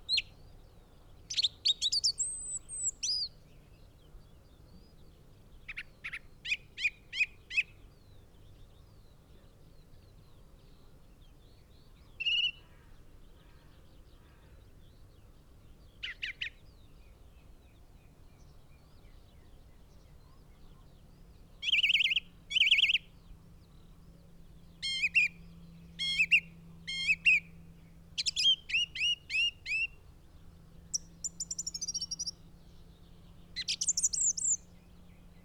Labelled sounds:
Song Thrush (Turdus philomelos)
- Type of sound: song